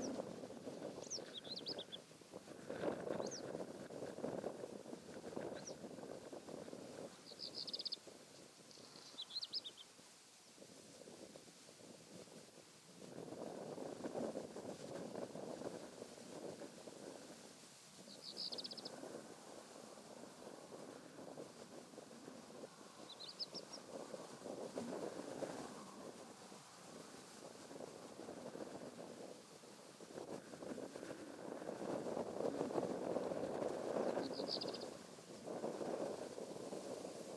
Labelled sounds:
Black Redstart (Phoenicurus ochruros)
- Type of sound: song